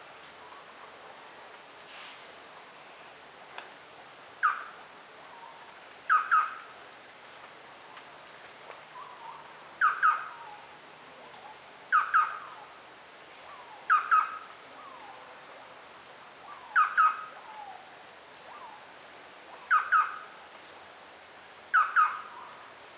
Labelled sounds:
Orange-breasted Trogon (Harpactes oreskios)
- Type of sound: call